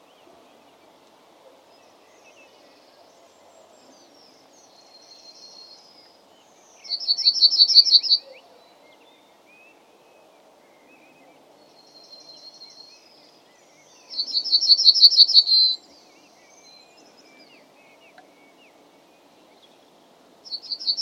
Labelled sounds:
Yellowhammer (Emberiza citrinella)